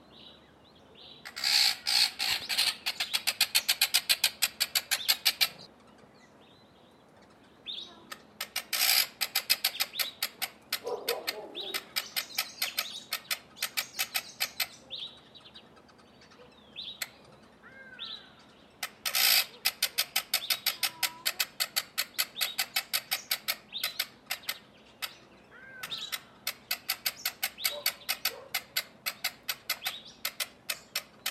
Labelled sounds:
Southern Boubou (Laniarius ferrugineus)
- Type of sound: alarm call
- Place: Grahamstown, Western District, Eastern Cape, South Africa
- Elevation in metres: 600
- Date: 2017-02-01 10:00
- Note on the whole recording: Bird seen responding to the presence of a domestic cat in a suburban garden in summer. A mate nearby calls and another one answers halfway through the sound clip